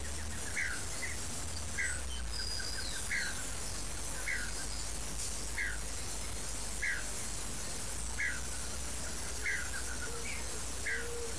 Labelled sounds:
Olivaceous Elaenia (Elaenia mesoleuca)
- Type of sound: call
- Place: Jaboticabal, São Paulo, Brazil
- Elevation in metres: 550
- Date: 2020-10-17 17:29